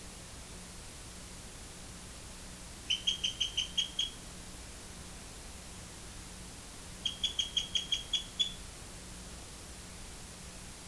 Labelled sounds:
Scale-crested Pygmy Tyrant (Lophotriccus pileatus)
- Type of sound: song
- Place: Bremen-Cuchillas, Vereda Cruces, Filandia, Quindío, Colombia
- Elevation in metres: 1890
- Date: 2009-06-17 09:40